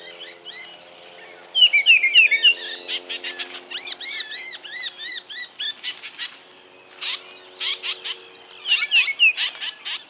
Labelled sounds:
Baltimore Oriole (Icterus galbula)
- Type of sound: alarm call